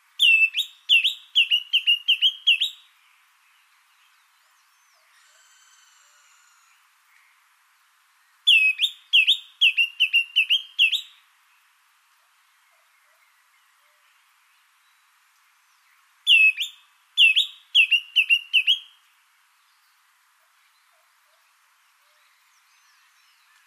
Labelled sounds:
Greenish Schiffornis (Schiffornis virescens)
- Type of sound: song